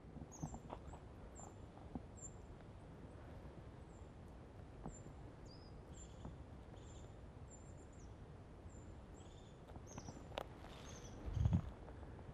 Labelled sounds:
Eurasian Treecreeper (Certhia familiaris)
- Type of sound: call
- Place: Lypa, Dolyns'kyi district, Ivano-Frankivsk Oblast, Ukraine
- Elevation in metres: 1000
- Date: 2022-11-12 12:30